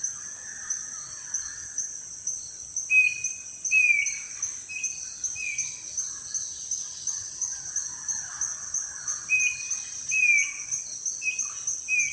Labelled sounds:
Chestnut-backed Antbird (Poliocrania exsul)
- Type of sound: song